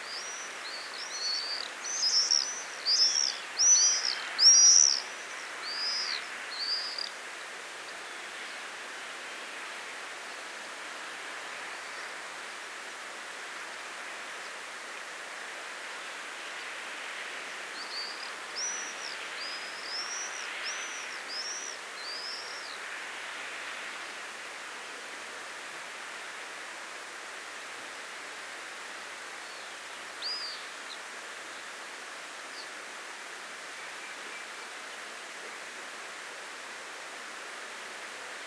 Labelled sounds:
Pallid Swift (Apus pallidus)
- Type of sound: flight call